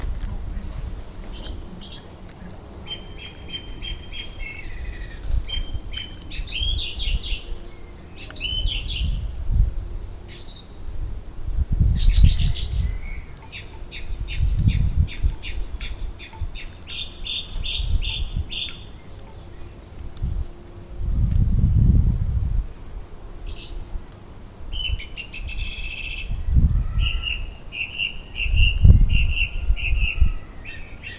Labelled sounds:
Song Thrush (Turdus philomelos)
- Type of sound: song
- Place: Roosendaal, Roosendaal, Noord-Brabant, Netherlands
- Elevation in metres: 10
- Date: 2021-04-03 20:46